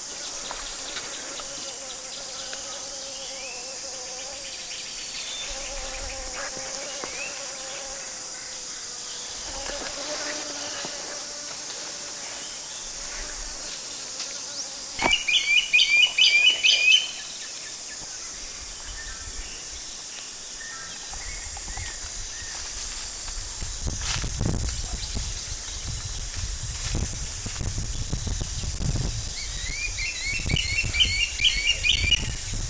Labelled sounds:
Dusky Broadbill (Corydon sumatranus)